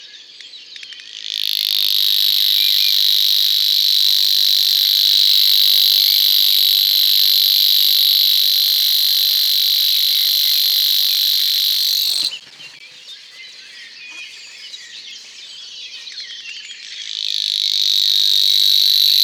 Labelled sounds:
Savi's Warbler (Locustella luscinioides)
- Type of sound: call, song
- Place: Gif-sur-Yvette, Essonne, Île-de-France, France
- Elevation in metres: 70
- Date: 2020-05-30 04:00